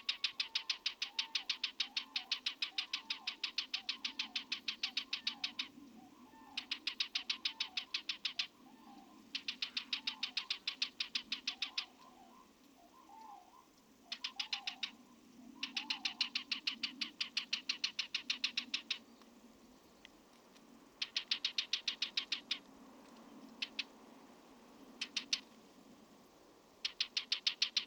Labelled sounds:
Barred Warbler (Curruca nisoria)
- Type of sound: alarm call